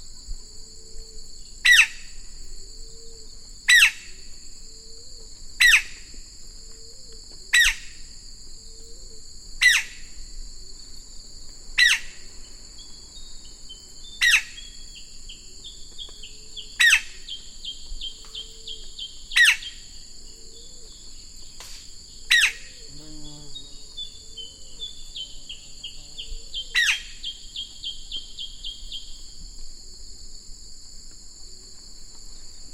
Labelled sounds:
White-bellied Woodpecker (Dryocopus javensis)
- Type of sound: call